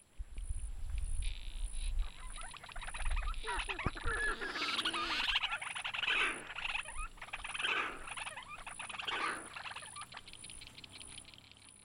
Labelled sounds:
Black Crake (Zapornia flavirostra)
- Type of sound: call
- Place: Plaine du Sô, Abomey-Calavi, Benin
- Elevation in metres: 0
- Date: 2014-11-30 10:30